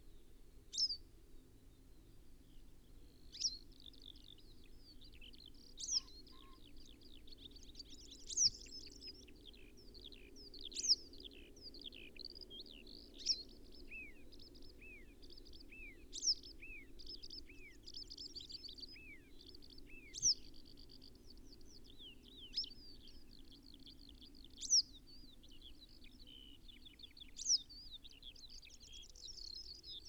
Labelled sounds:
Western Yellow Wagtail (Motacilla flava)